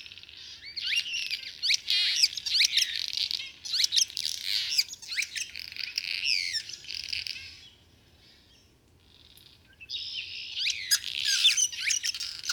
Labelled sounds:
American Cliff Swallow (Petrochelidon pyrrhonota)